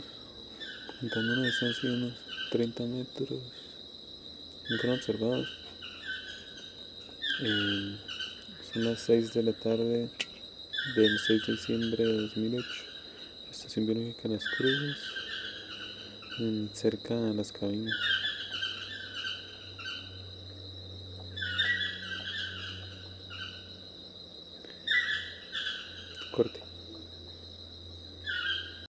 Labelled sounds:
Yellow-throated Toucan (Ramphastos ambiguus)
- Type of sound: song